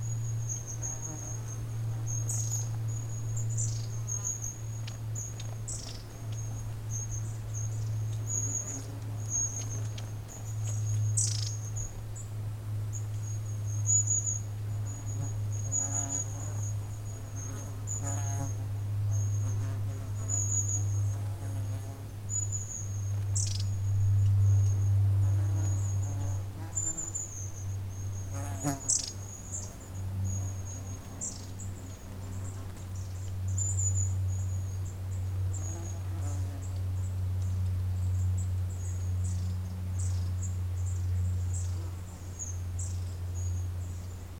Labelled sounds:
Long-tailed Tit (Aegithalos caudatus)
- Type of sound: call